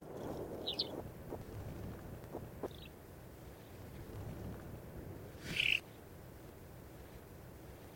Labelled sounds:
Raso Lark (Alauda razae)
- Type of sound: call
- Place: Sao Vicente, Cape Verde
- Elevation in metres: 30
- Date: 2013-03-13 06:00